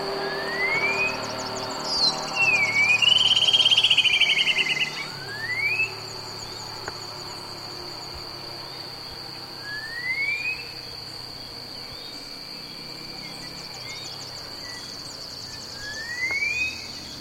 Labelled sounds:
Black-winged Saltator (Saltator atripennis)
- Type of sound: song
- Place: La Palma, La Palma, Cundinamarca, Colombia
- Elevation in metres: 1400
- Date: 2018-09-05 07:30
- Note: Mountain forest